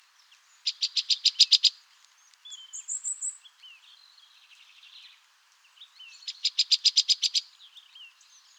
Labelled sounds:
Great Spotted Woodpecker (Dendrocopos major)
- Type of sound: rapid series, song
- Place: Forêt Domaniale des Trois Pignons (near Arbonne-la-Forêt), Seine-et-Marne, Île-de-France, France
- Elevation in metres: 70
- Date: 2020-02-22 07:30